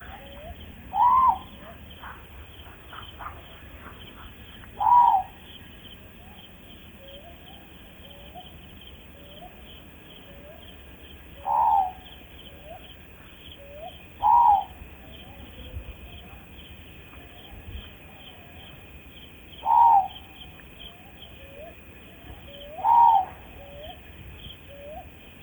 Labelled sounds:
Andaman Hawk-Owl (Ninox affinis)
- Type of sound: call
- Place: Wild Grass Resort, Chidiya Tapu, South Andaman, Andaman and Nicobar Islands, India
- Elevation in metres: 30
- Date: 2016-12-13 19:00